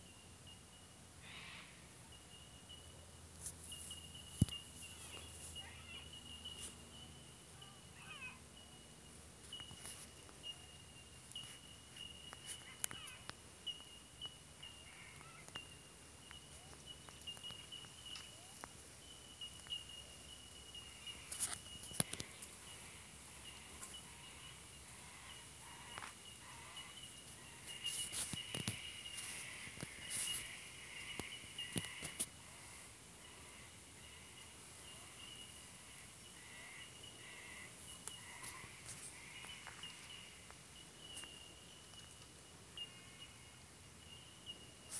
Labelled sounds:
Bell Miner (Manorina melanophrys)
- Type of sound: call